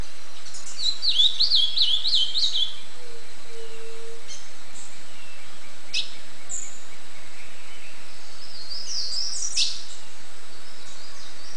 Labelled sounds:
Ultramarine Grosbeak (Cyanoloxia brissonii)
- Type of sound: song
- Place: Guatambú, Santa Catarina, Brazil
- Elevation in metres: 320
- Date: 2011-05-24 08:00